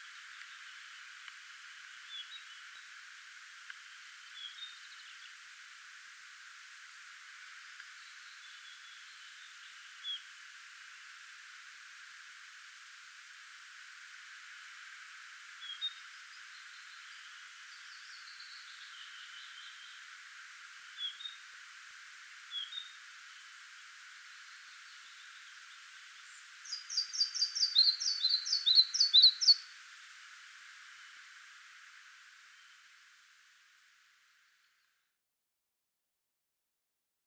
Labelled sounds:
Red-breasted Flycatcher (Ficedula parva)